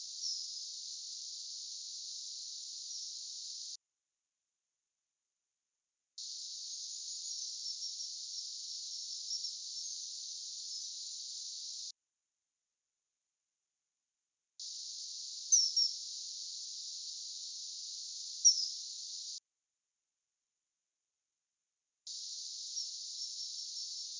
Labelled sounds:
Common Kingfisher (Alcedo atthis)
- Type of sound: call